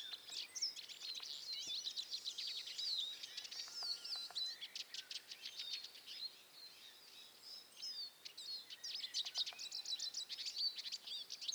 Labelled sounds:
Eurasian Siskin (Spinus spinus)